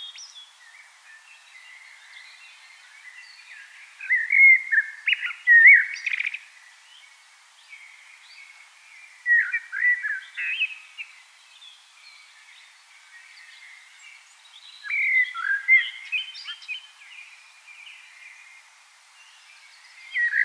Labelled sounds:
Common Blackbird (Turdus merula)
- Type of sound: song